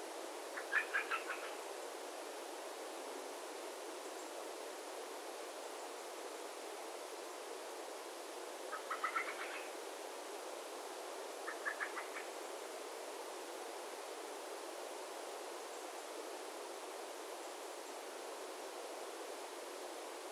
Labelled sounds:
Fieldfare (Turdus pilaris)
- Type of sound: call